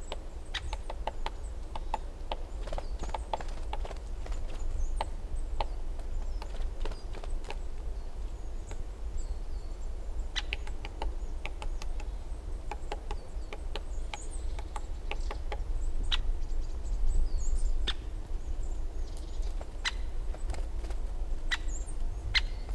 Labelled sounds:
Great Spotted Woodpecker (Dendrocopos major)